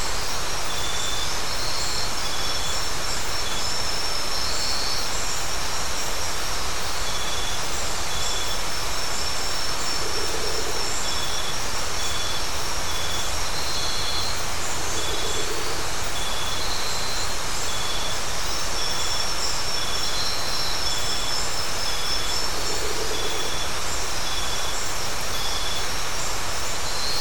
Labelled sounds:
Band-bellied Owl (Pulsatrix melanota)
- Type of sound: song